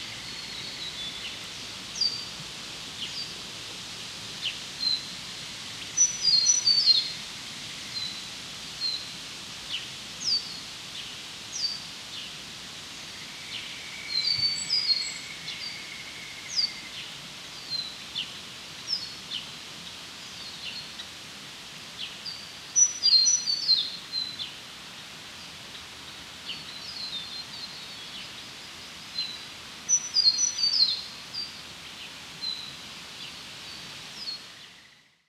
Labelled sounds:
Scarlet Myzomela (Myzomela sanguinolenta)
- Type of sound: song